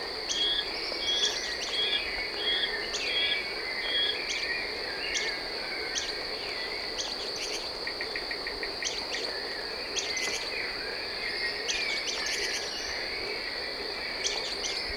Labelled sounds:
Coopmans's Elaenia (Elaenia brachyptera)
- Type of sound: dawn song